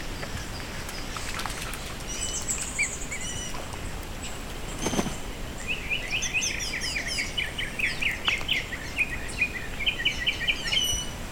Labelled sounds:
West Indian Whistling Duck (Dendrocygna arborea)
- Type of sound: call
- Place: Cayman Islands, Grand Cayman, Queen Elizabeth II Botanical Gardens, United Kingdom
- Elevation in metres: 10
- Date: 2014-04-14 14:00
- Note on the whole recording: These are semi-tame and probably their lack of shyness is a native propensity due to he lack of humans historically in the Cayman Islands